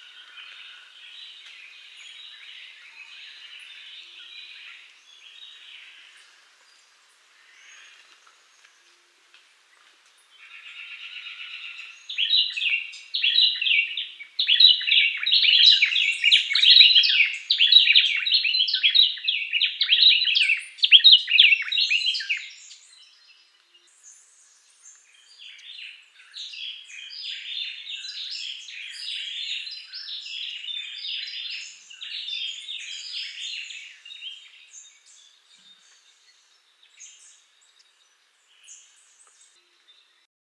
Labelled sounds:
Grey-breasted Wood Wren (Henicorhina leucophrys)
- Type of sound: song